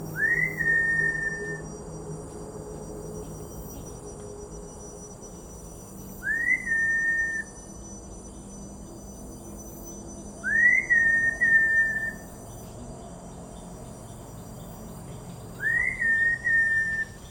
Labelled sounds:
Large Wren-Babbler (Turdinus macrodactylus)
- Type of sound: song
- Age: adult
- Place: Lenggor, Mersing District (near Kahang), Johor, Malaysia
- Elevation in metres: 60
- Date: 2022-05-15 11:43